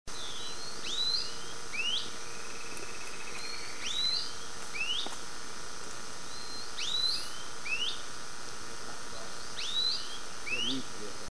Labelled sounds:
Ochre-cheeked Spinetail (Synallaxis scutata)
- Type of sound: song
- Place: Estacao Ecologica de Jatai - Luis Antonio, Sao Paulo State, Brazil
- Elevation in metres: 625